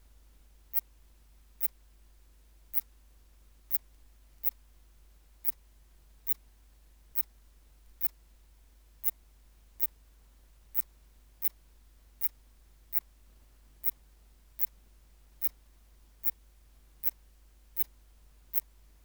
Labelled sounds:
Mediterranean Katydid (Phaneroptera nana)
- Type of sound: ? calling song